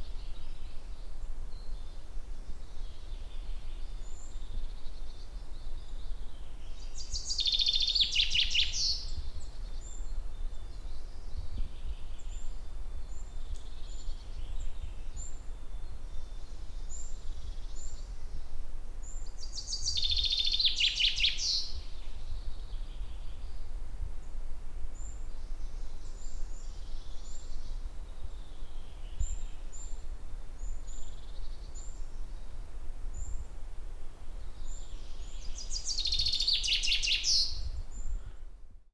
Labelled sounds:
Common Chaffinch (Fringilla coelebs)
- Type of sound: song